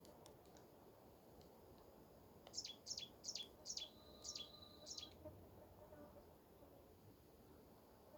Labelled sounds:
Cetti's Warbler (Cettia cetti)
- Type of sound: call
- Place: San Giovanni in Fiore, Province of Cosenza, Calabria, Italy
- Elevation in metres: 650
- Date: 2022-04-30 14:45